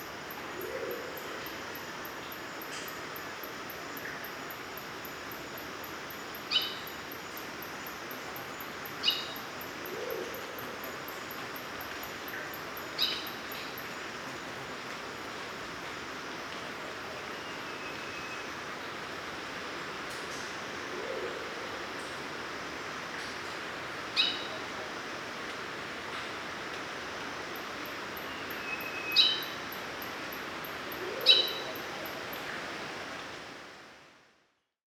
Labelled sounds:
Black Thicket Fantail (Rhipidura maculipectus)
- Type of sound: call